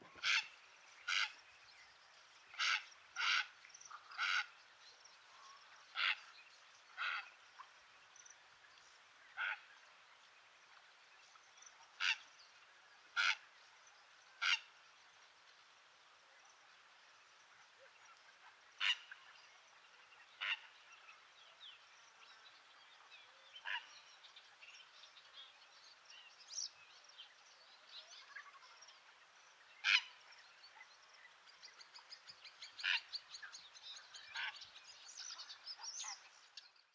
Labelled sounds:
Purple Heron (Ardea purpurea)
- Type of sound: flight call
- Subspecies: purpurea
- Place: Djoudj NP (Gainthe et Khar), Saint-Louis, Senegal
- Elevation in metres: 10
- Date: 2016-11-17 10:30